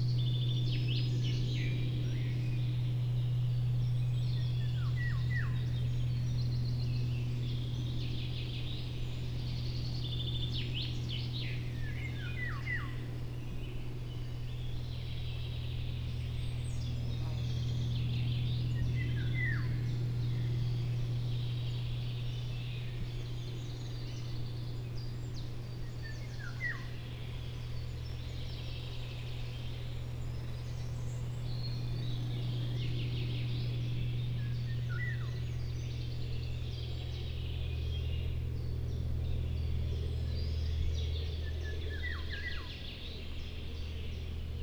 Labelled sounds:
Eurasian Golden Oriole (Oriolus oriolus)
- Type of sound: song
- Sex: male
- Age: adult
- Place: Arrondissement de Commercy (near Lachaussée), Meuse, Grand Est, France
- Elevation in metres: 220
- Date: 2023-05-28 12:00